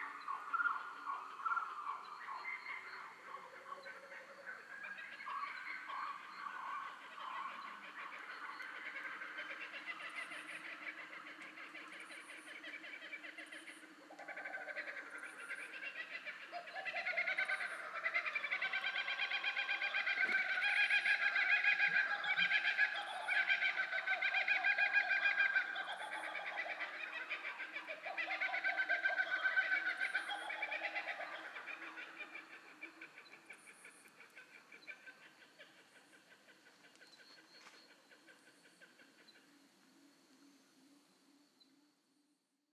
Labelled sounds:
Blue-winged Kookaburra (Dacelo leachii)
- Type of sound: song